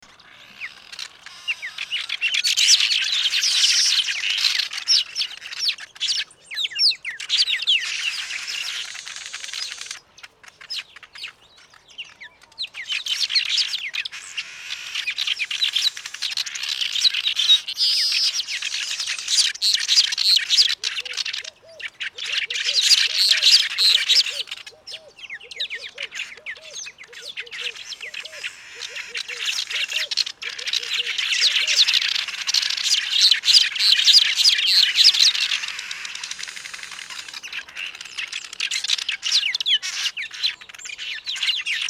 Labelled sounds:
Village Weaver (Ploceus cucullatus)
- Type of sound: call, song
- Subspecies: abyssinicus
- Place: Lake Awassa, Ethiopia
- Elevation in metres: 1700
- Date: 2015-01-09 07:30
- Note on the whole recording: songs and calls from a colony with at least 40 birds in shrubbery along the edge of the lake